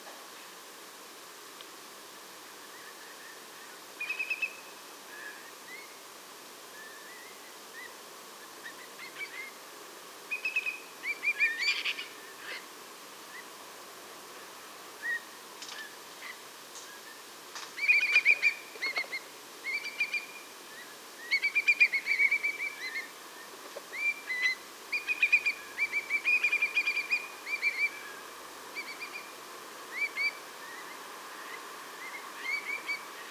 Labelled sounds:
Eurasian Whimbrel (Numenius phaeopus)
- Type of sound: nocturnal flight call
- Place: Hampden Park, East Sussex, United Kingdom
- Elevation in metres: 20
- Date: 2023-08-20 22:00